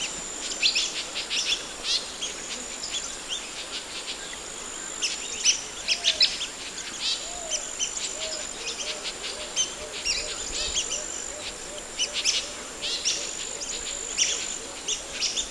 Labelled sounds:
Scaly-breasted Honeyeater (Lichmera squamata)
- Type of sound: call
- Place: Yamdena, West Maluku Tenggara, Maluku, Indonesia
- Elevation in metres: 90
- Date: 2014-10-20 09:00